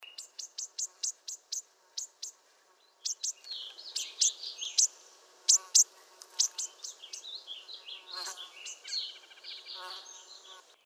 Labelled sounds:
American Bushtit (Psaltriparus minimus)
- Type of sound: call
- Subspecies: plumbeus
- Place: Snake Creek, Great Basin N.P., Nevada, United States
- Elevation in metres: 2000
- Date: 2018-06-08 18:30